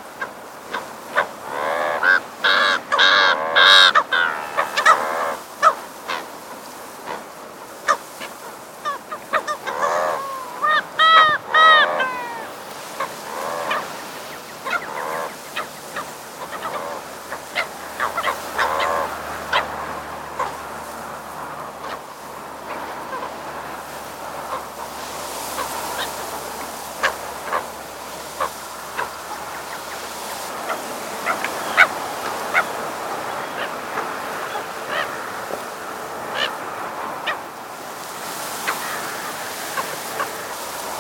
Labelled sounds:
Slender-billed Gull (Chroicocephalus genei)
- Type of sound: call